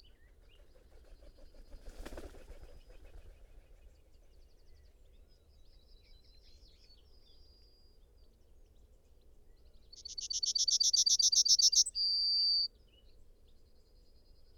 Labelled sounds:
Yellowhammer (Emberiza citrinella)
- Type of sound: song